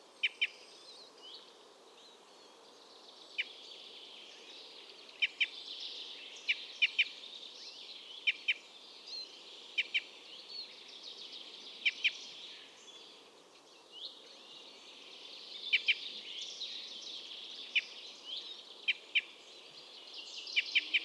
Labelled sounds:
Red Crossbill (Loxia curvirostra)
- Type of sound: alarm call, excitement calls
- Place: Saint-Léger-en-Yvelines, Yvelines, Île-de-France, France
- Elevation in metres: 130
- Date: 2021-03-07 08:00